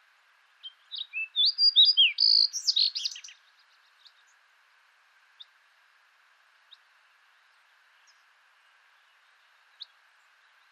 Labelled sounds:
Slate-colored Fox Sparrow (Passerella schistacea)